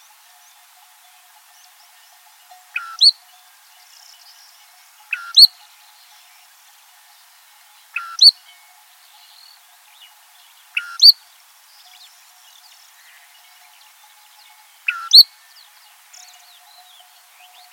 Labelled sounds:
Iberian Grey Shrike (Lanius meridionalis)
- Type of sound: call